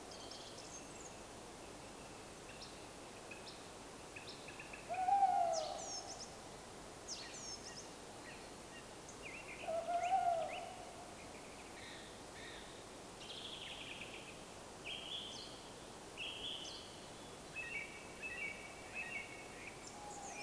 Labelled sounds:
Tawny Owl (Strix aluco)
- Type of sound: song